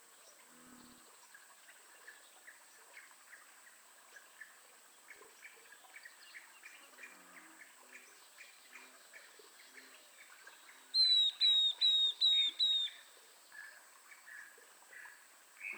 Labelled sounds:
Northern Beardless Tyrannulet (Camptostoma imberbe)
- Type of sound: call